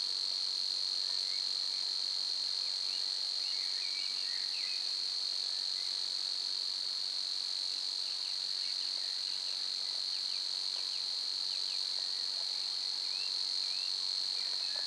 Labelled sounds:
Savi's Warbler (Locustella luscinioides)